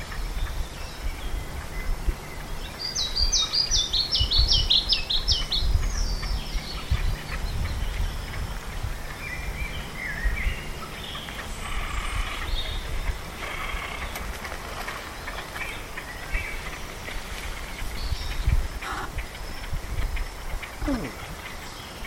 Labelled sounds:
European Pied Flycatcher (Ficedula hypoleuca)
- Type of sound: song